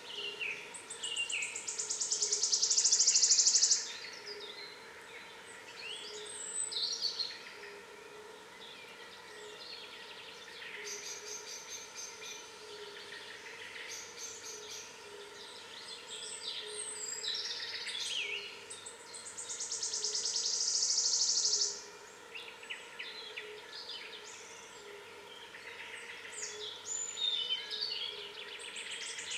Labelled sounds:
Wood Warbler (Phylloscopus sibilatrix)
- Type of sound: song